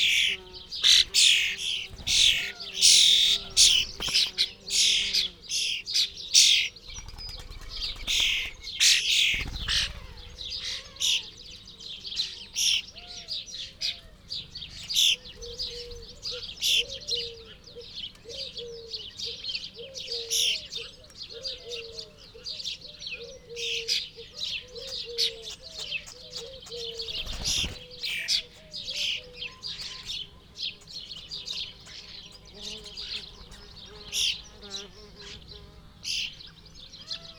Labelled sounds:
Common Starling (Sturnus vulgaris)